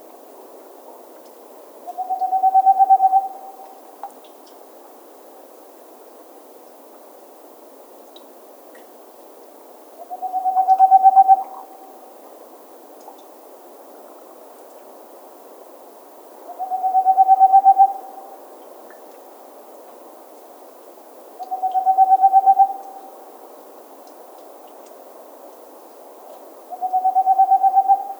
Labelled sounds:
Boreal Owl (Aegolius funereus)
- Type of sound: song